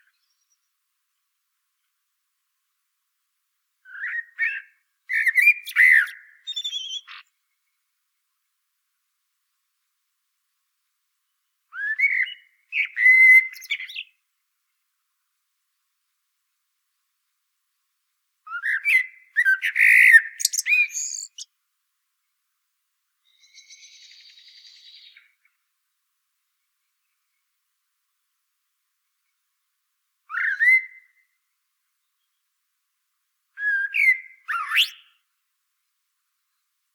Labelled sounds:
Common Blackbird (Turdus merula)
- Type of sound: song